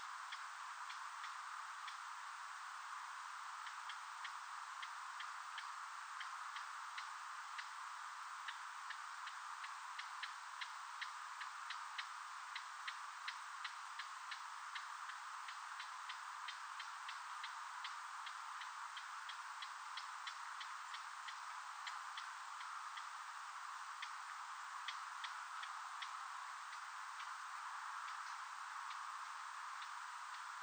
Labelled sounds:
Eurasian Blackcap (Sylvia atricapilla)
- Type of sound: call